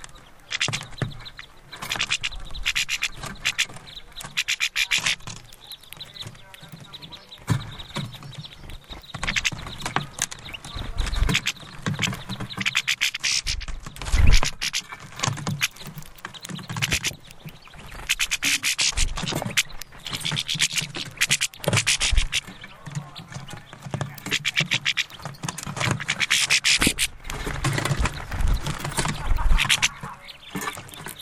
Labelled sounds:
European Goldfinch (Carduelis carduelis)